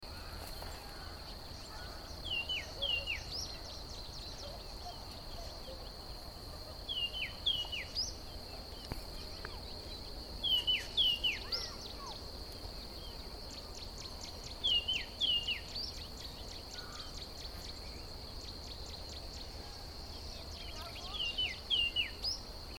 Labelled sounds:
White-browed Scrub Robin (Cercotrichas leucophrys)
- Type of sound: song
- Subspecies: zambesiana
- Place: Golf Club, Kigali, Rwanda
- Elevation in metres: 1400
- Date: 2010-07-11 08:00
- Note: At "Kigali City Park", Nyarutarama Lake